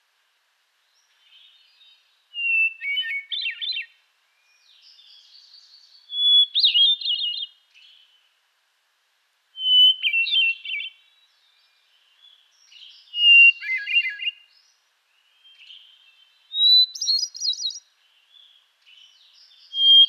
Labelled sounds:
Hermit Thrush (Catharus guttatus)